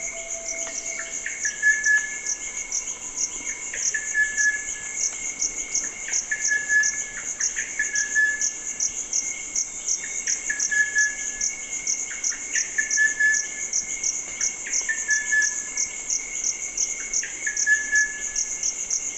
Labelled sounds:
Rufous-winged Illadopsis (Illadopsis rufescens)
- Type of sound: song
- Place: Ankasa NR, Ghana
- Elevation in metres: 100
- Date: 2018-02-10 08:00